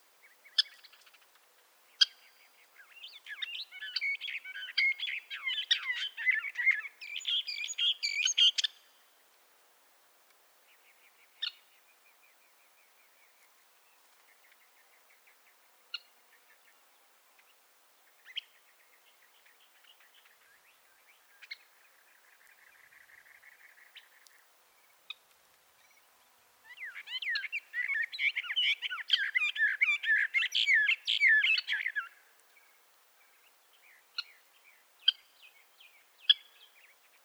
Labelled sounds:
Bendire's Thrasher (Toxostoma bendirei)
- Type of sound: song